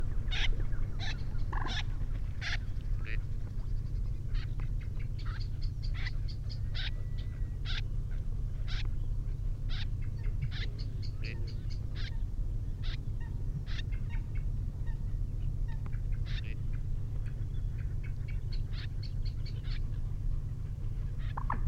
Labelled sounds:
Common Snipe (Gallinago gallinago)
- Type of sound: nocturnal flight call
- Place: Tacumshin Lake (East End), County Wexford, Ireland
- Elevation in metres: 0
- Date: 2022-04-29 2:00